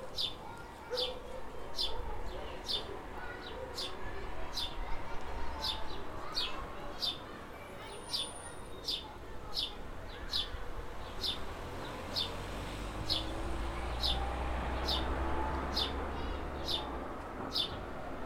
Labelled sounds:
House Sparrow (Passer domesticus)
- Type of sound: call